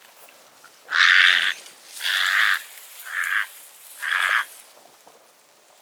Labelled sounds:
Little Blue Heron (Egretta caerulea)
- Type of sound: flight call
- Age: adult
- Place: Fort Drum Marsh Conservation Area, Indian River County, Florida, United States
- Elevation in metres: 10
- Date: 2020-02-05 11:30
- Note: Bird was flushed from reeds on the side of a marshy lake and flew further up the shore